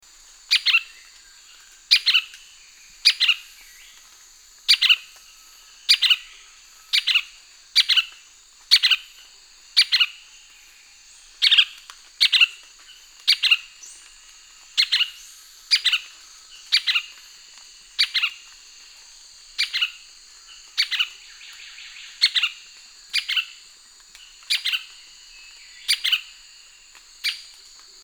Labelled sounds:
Olive-backed Foliage-gleaner (Automolus infuscatus)
- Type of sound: call
- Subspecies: infuscatus
- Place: Yasuní Research Station, Parque Nacional Yasuní, Orellana, Ecuador
- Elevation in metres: 250
- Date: 2011-01-12 08:10